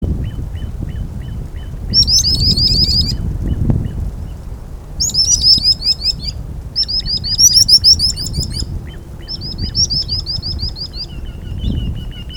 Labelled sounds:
Common Sandpiper (Actitis hypoleucos)
- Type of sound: call
- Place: Mariinsko-Posadskiy rayon, Chuvashia, Russian Federation
- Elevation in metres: 50
- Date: 2017-05-23 21:30